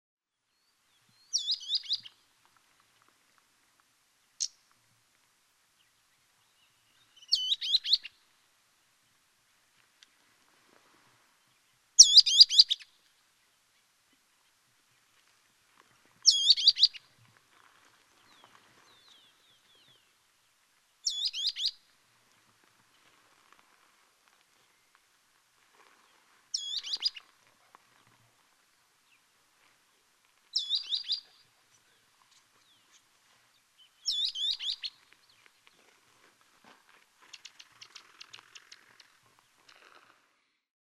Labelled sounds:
White-backed Mousebird (Colius colius)
- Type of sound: song
- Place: Namibgrens guest farm, Namibia
- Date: 2016-11-05 18:00